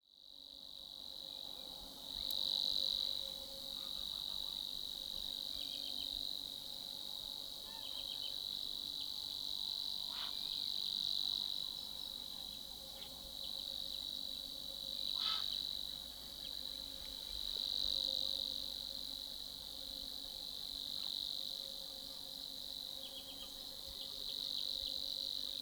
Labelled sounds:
Savi's Warbler (Locustella luscinioides)
- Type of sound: song
- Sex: male
- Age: adult
- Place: Skals, Viborg Municipality, Central Denmark Region, Denmark
- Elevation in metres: 0
- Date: 2022-06-29 23:35
- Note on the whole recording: Low freq. noise reduced through EQ